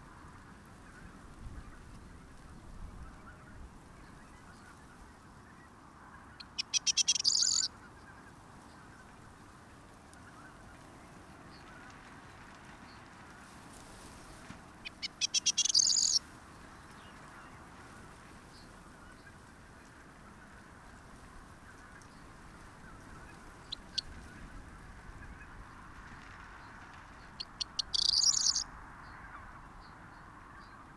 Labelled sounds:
Corn Bunting (Emberiza calandra)